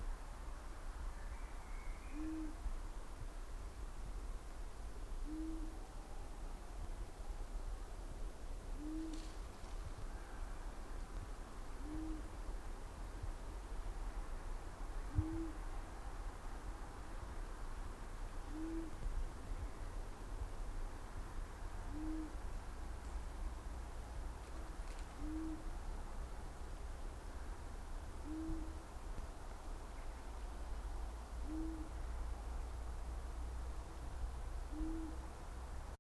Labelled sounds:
Long-eared Owl (Asio otus)
- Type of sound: song